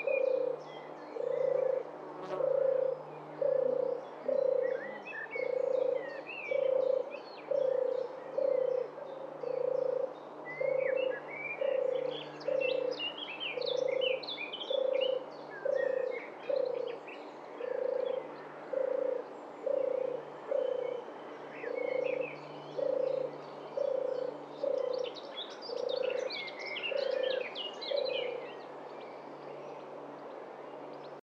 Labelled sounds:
European Turtle Dove (Streptopelia turtur)
- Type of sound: song